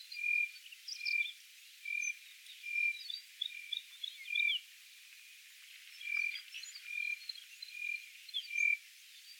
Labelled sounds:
Barred Wren-Warbler (Calamonastes fasciolatus)
- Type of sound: call
- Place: City of Matlosana, Southern DC, North West, South Africa
- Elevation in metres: 1500
- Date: 2020-01-15 08:00
- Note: Calling from thornveld